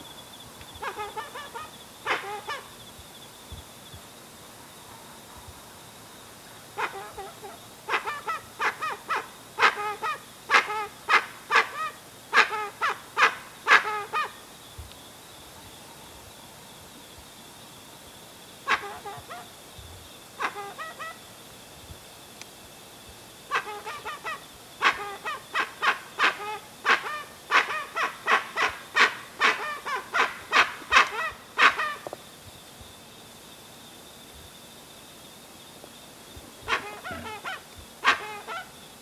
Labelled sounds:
Dusky-legged Guan (Penelope obscura)
- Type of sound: ID certainty 100%. (Archiv. tape 328 side A track 42 seq. A)